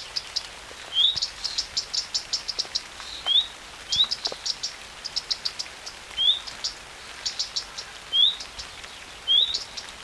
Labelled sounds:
Common Redstart (Phoenicurus phoenicurus)